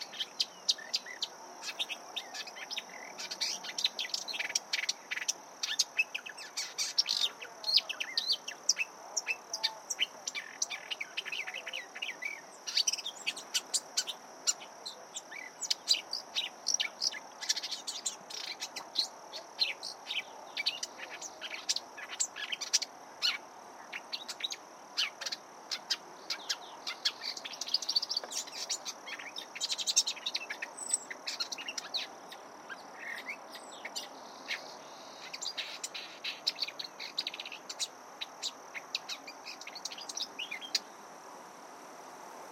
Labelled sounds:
Marsh Warbler (Acrocephalus palustris)
- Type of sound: song